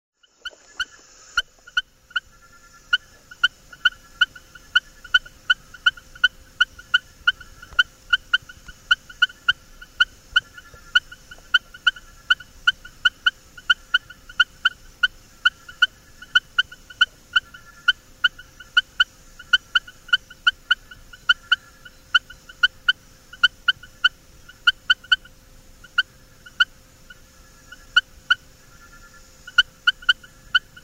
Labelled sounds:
Boana cinerascens
- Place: Pará, Cruz Alta, Brazil
- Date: 1988-12-07 20:38
- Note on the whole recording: ID by Hoogmoed: Hyla granosa